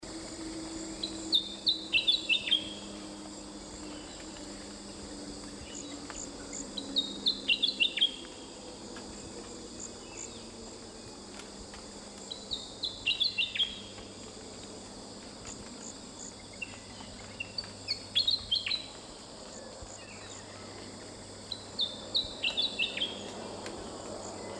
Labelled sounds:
Willie Wagtail (Rhipidura leucophrys)
- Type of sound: song
- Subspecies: melaleuca
- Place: Vanapa River area, Central Province, Papua New Guinea
- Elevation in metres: 30
- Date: 1996-08-02 06:30
- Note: Reference: NG1: 0:00-0:40